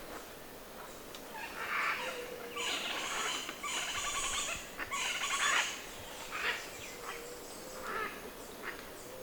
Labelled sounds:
Crimson-crested Woodpecker (Campephilus melanoleucos)
- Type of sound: song
- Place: Bosque de Don Gregorio, Vereda Caribabare, Tame, Arauca, Colombia
- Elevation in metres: 280
- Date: 2015-03-28 06:55
- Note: ID accurancy: 90%. Habitat: Second growth forest and Morichal. Distance to mic: 50 m. Tascam DR-100MKII, Sennheiser ME66. Reference: 150328_2195B